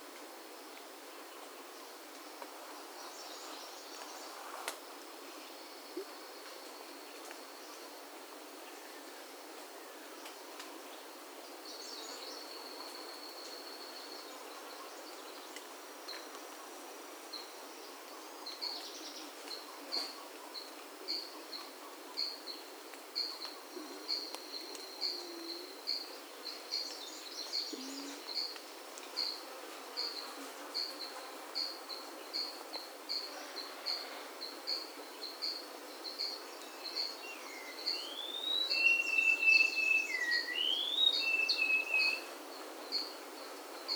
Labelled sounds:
Forest Rock Thrush (Monticola sharpei)
- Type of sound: song